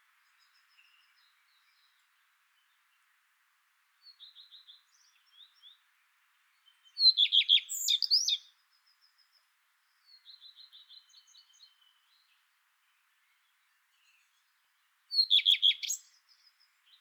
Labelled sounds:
Common Redstart (Phoenicurus phoenicurus)
- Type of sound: song